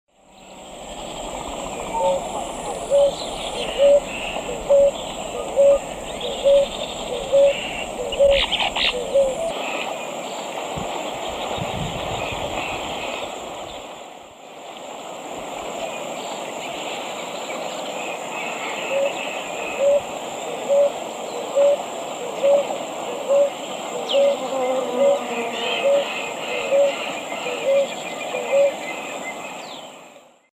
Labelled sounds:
Ruddy Ground Dove (Columbina talpacoti)
- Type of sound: song
- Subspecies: talpacoti
- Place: Pastaza: Kapawi area, Ecuador
- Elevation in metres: 250
- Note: Moore et al. 2013: Bird Sounds of Ecuador DVD. Interval halved